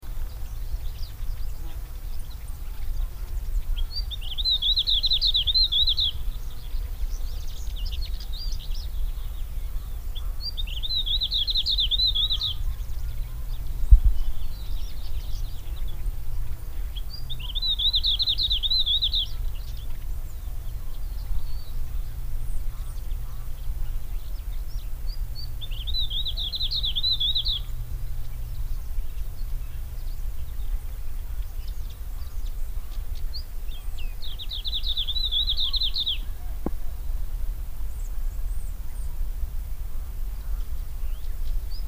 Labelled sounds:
Forest White-eye (Zosterops stenocricotus)
- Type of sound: song
- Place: Ngo-Ketunjia, Northwest, Cameroon
- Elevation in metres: 2400
- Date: 2012-11-24 17:00
- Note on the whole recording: Bird singing from the shrub, open area with Pteridium